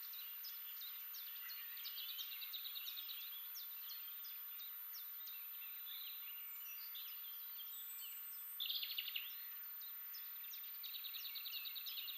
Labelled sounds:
Lesser Whitethroat (Curruca curruca)
- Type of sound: song